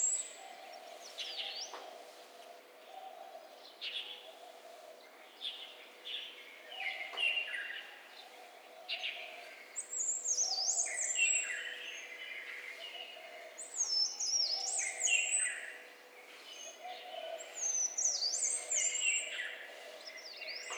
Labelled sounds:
Yellow-browed Warbler (Phylloscopus inornatus)